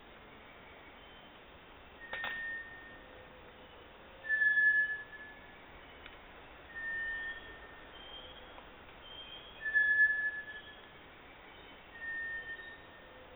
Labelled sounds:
Cinereous Tinamou (Crypturellus cinereus)
- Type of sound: song